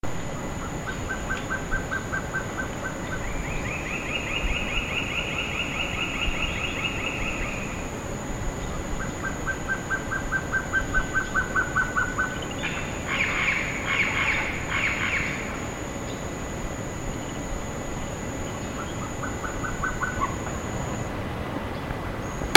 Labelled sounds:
Guianan Trogon (Trogon violaceus)
- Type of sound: song
- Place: La Escalera, Sierra de Lema, Bolívar, Venezuela
- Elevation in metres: 1200
- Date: 2013-01-13 08:30